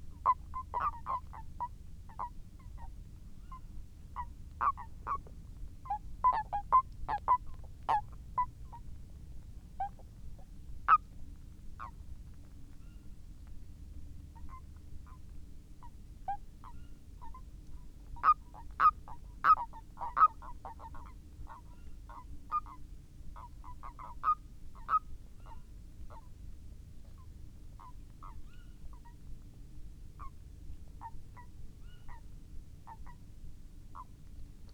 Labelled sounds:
Common Toad (Bufo bufo)
- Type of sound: advertisement call